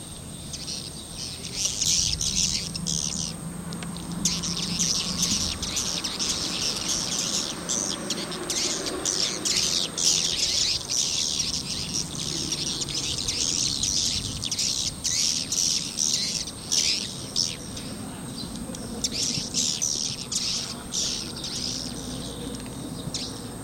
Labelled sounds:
Edible-nest Swiftlet (Aerodramus fuciphagus)
- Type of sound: flight call
- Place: Kecamatan Selat, Kabupaten Kapuas, Kalimantan Tengah, Indonesia
- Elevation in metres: 0
- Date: 2015-04-11 15:30
- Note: Birds around nest-house (the microphones used at the nest house to attract the birds were off)